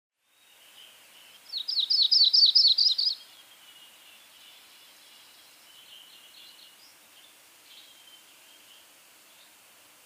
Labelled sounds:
Audubon's Warbler (Setophaga auduboni)
- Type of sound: song
- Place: Grand Teton National Park, Lupine Meadows Trail, Teton County, Wyoming, United States
- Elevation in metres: 2100
- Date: 2015-06-02 09:51